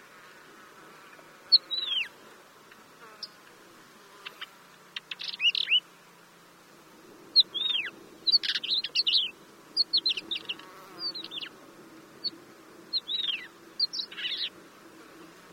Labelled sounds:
Northern Wheatear (Oenanthe oenanthe)
- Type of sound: song